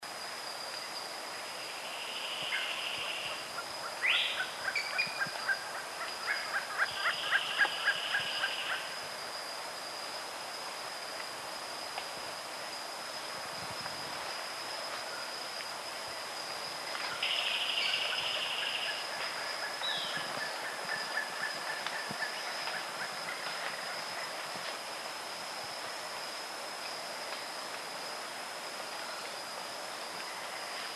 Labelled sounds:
White-collared Kite (Leptodon forbesi)
- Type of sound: song
- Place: Estação Ecológica de Murici, Murici, Alagoas, Brazil
- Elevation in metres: 580
- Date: 2003-09-24 7:45
- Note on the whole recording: DCB 455-11, natural and after play-back, flight and perched